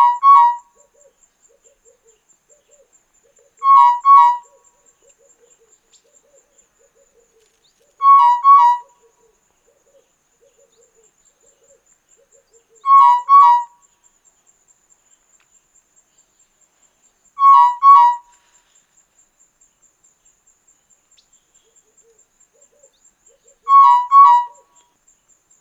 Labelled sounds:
Ethiopian Boubou (Laniarius aethiopicus)
- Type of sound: song